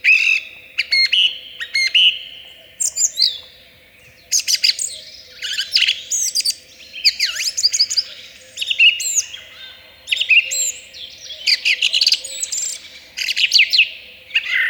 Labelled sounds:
Song Thrush (Turdus philomelos)
- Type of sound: song